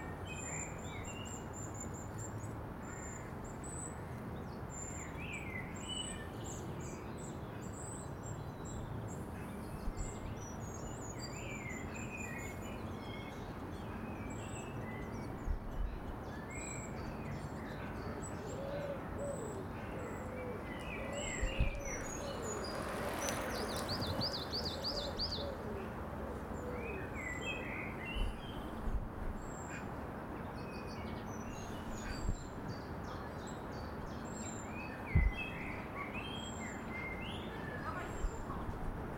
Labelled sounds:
Eurasian Treecreeper (Certhia familiaris)